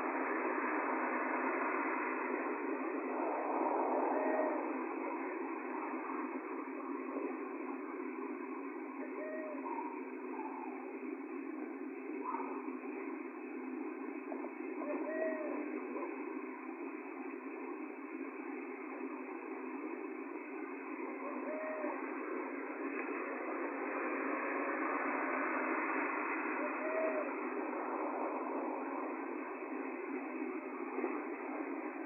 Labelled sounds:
Eurasian Collared Dove (Streptopelia decaocto)
- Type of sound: song